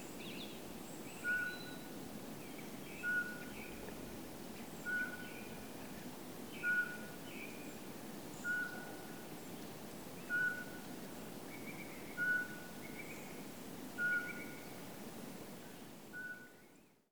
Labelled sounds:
Eurasian Pygmy Owl (Glaucidium passerinum)
- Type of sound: song